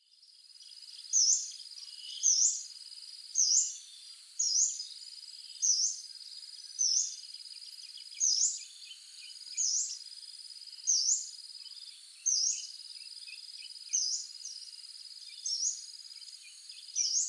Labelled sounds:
Yellow-browed Warbler (Phylloscopus inornatus)
- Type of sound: call
- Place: Ban Poung, Luang Namtha, Laos
- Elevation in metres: 550
- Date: 2022-03-19 09:00